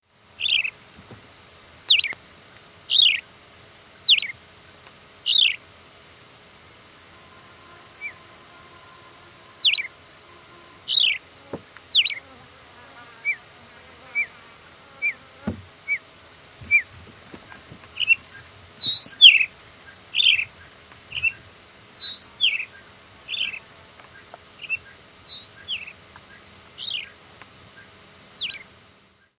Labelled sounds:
Desert Lark (Ammomanes deserti)
- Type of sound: song
- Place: Geno protected area, Iran
- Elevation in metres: 950
- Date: 2019-04-29 07:30